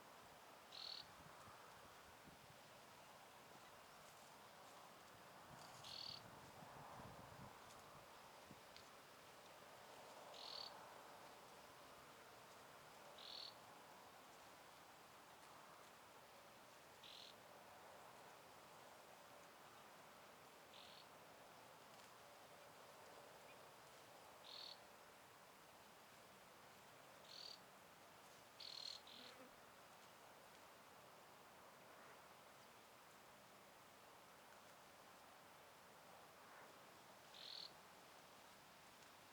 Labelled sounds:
Graceful Prinia (Prinia gracilis)
- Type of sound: call